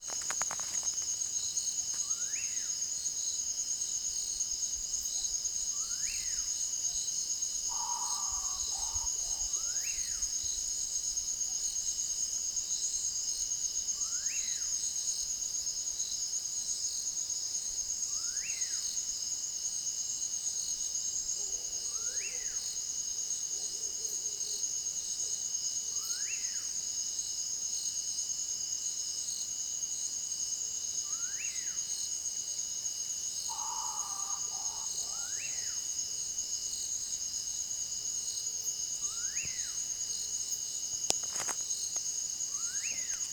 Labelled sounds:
Northern Potoo (Nyctibius jamaicensis)
- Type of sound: song
- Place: Lepanto District, Provincia de Puntarenas, Costa Rica
- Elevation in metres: 60
- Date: 2019-04-16 22:00